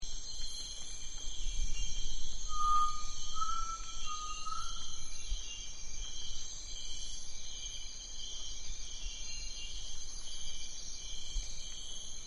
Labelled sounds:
Undulated Tinamou (Crypturellus undulatus)
- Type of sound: song
- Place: Yachana Reserve, Napo, Ecuador
- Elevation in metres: 355
- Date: 2011-02-27 05:50
- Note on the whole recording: 4-note song from nearby the volunteer cabins at the base camp. more distant bird also heard in background